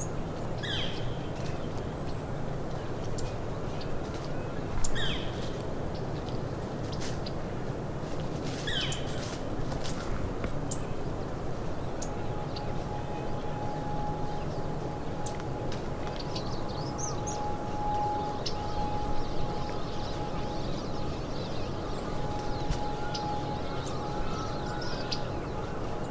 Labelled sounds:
Townsend's Warbler (Setophaga townsendi)
- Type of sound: call